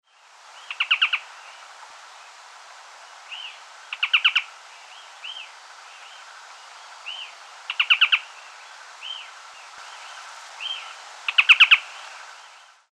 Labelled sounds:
Ochre-flanked Tapaculo (Eugralla paradoxa)
- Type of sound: song
- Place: PN Lanin, Lago Tromen, Neuquen, Argentina
- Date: 2004-07-02